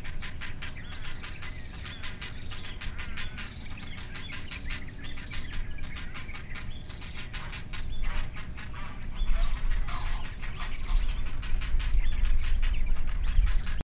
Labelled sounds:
Grey Heron (Ardea cinerea)